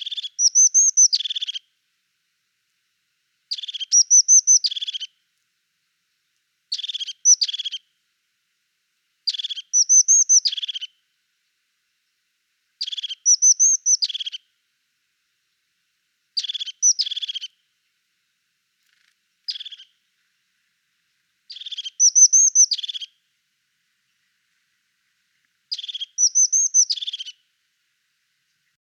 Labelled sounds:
European Crested Tit (Lophophanes cristatus)
- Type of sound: call and song